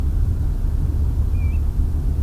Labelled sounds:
Common Ringed Plover (Charadrius hiaticula)
- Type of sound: flight call, nocturnal flight call
- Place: Kortrijk, West-Vlaanderen, Vlaanderen, Belgium
- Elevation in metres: 20
- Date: 2020-05-04 03:40
- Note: Single nocturnal flight call of a Common Ringed Plover migrating at night over an inland nocmig recording site